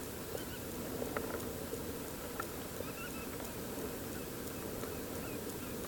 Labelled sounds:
Bar-tailed Godwit (Limosa lapponica)
- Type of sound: nocturnal flight call
- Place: Ferrol (cerca de Valdoviño), A Coruña, Galicia, Spain
- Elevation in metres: 20
- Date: 2021-05-13 01:00